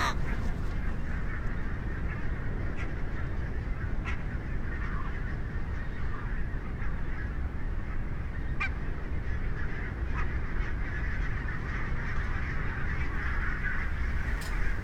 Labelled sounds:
Barnacle Goose (Branta leucopsis)